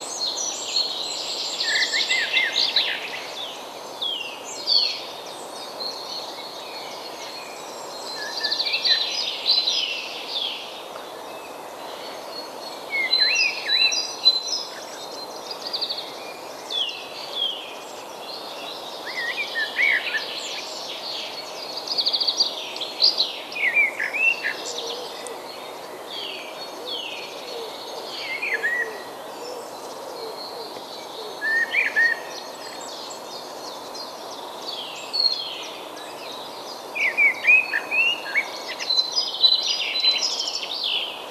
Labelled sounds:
Common Blackbird (Turdus merula)
- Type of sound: song
- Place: Siebentischwald, Augsburg, Bavarian Swabia, Bavaria, Germany
- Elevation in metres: 500
- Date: 2014-03-30 09:00